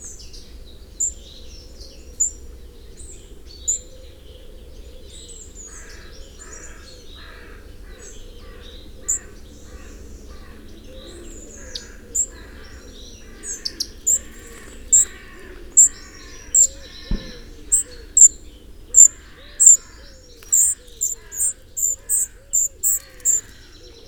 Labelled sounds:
Spotted Flycatcher (Muscicapa striata)
- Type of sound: call
- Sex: male
- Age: juvenile
- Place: Ryedale District (near East Lutton), North Yorkshire, England, United Kingdom
- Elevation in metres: 90
- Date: 2011-07-30 07:50
- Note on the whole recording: Spotted flycatcher calls ... not filtered ... parabolic ... recorded close to nest site ... adult coming in occasionally to feed nestlings